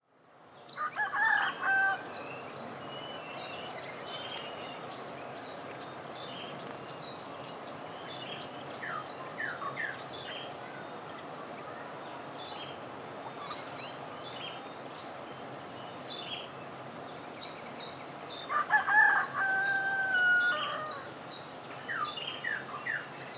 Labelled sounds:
Orange-bellied Flowerpecker (Dicaeum trigonostigma)
- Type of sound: song
- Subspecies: dayakanum
- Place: Sabah Tea Gardens, Ranau, Sabah, Malaysia
- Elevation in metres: 460
- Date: 2017-12-28 09:15